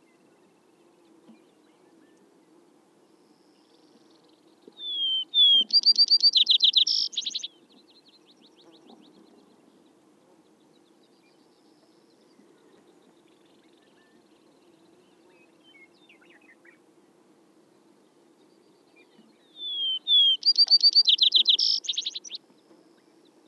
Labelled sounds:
Vesper Sparrow (Pooecetes gramineus)
- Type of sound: song